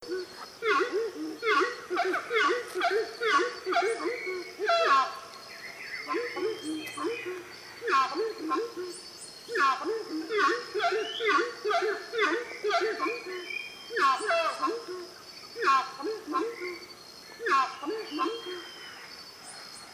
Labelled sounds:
Horned Screamer (Anhima cornuta)
- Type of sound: song
- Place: Condomínio Mansões do Araguaia - Nova Crixás, Goiás, Brazil
- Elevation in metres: 240
- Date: 2023-10-13 6:27